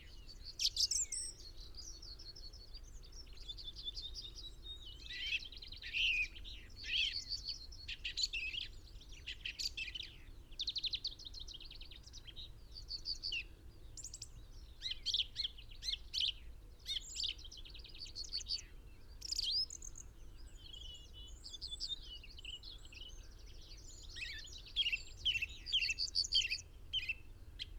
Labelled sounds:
Song Thrush (Turdus philomelos)
- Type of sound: song